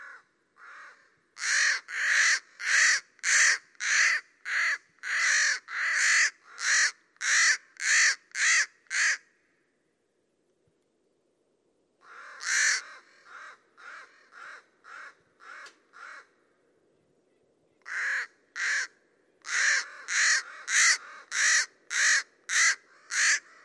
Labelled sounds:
Hispaniolan Palm Crow (Corvus palmarum)
- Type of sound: call
- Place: El Aceitellar, Pedernales, Dominican Republic
- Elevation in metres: 950
- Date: 2016-03-18 08:00
- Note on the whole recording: calls from two birds